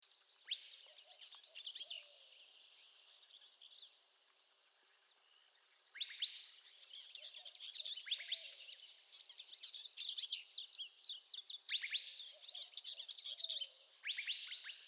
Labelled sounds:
Curve-billed Thrasher (Toxostoma curvirostre)
- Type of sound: call
- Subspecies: celsum
- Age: adult
- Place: Leslie Canyon National Wildlife Refuge, Cochise County, Arizona, United States
- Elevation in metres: 1400
- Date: 2022-07-29 06:18
- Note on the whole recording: not seen; different from the one or two in an earlier recording; upper end of the refuge; Chiricahua vocal type of celsum